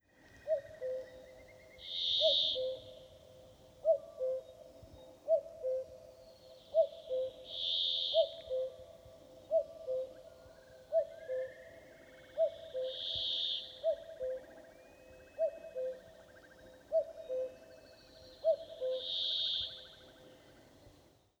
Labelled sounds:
Common Cuckoo (Cuculus canorus)
- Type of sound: song
- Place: Grundträsket. Lycksele Municipality, Västerbottens län, Sweden
- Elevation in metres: 550
- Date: 2019-06-12 05:00